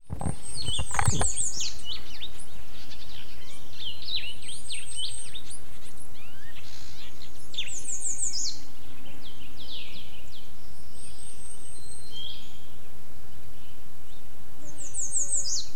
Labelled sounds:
Blue-headed Vireo (Vireo solitarius)
- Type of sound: song
- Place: Little River Road at Big Creek, Canada
- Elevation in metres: 10
- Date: 2020-06-09 06:47